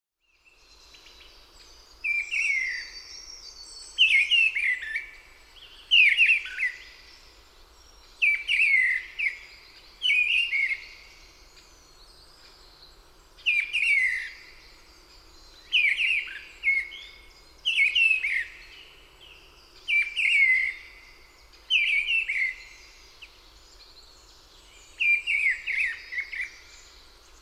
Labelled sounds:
Mistle Thrush (Turdus viscivorus)
- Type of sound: song
- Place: Bierbeek, Vlaams-Brabant, Vlaanderen, Belgium
- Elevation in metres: 110
- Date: 2021-02-04 08:15